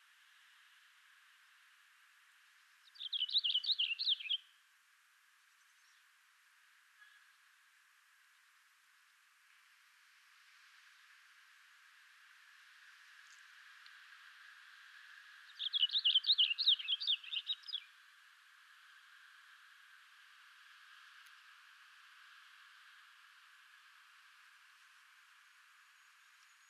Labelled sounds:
Cassin's Finch (Haemorhous cassinii)
- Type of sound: song